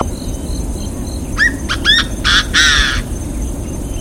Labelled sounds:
Chinese Francolin (Francolinus pintadeanus)
- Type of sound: song
- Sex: male
- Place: Hong Kong, China
- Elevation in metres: 200
- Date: 2020-05-17 07:00